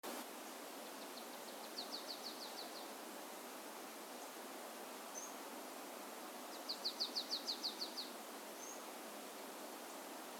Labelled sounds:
Marsh Tit (Poecile palustris)
- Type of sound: call, song
- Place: Siebentischwald, Augsburg, Bavarian Swabia, Bavaria, Germany
- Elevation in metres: 500
- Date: 2017-02-18 15:30